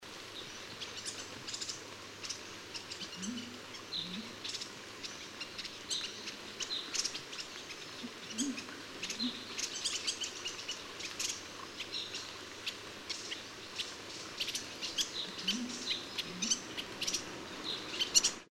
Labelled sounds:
Chestnut-crested Yuhina (Staphida everetti)
- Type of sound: call
- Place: Mount Kinabalu lower slopes, Sabah, Borneo, Malaysia
- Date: 2017-02-06 08:00